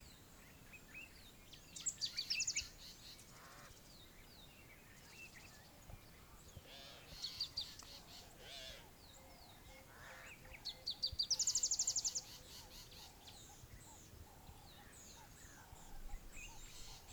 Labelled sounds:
Variable Sunbird (Cinnyris venustus)
- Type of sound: call, song
- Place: Kingolwira, Morogoro, Tanzania
- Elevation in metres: 500
- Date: 2012-07-17 11:40